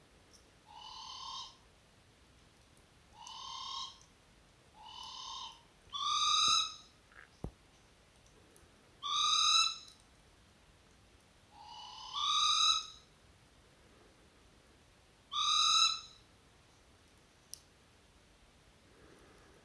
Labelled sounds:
Morepork (Ninox novaeseelandiae)
- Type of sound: call
- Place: McElroy Scenic Reserve, Warkworth, New Zealand
- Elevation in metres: 20
- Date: 2020-05-01 05:00